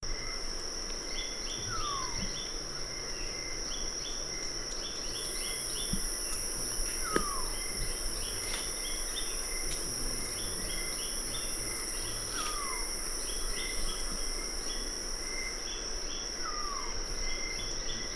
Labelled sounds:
Bar-tailed Trogon (Apaloderma vittatum)
- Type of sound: call
- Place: Bwindi Impenetrable National Park, Kanungu, Western Region, Uganda
- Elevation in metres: 1800
- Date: 2020-03-07 10:00
- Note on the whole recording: The "Yaow"- call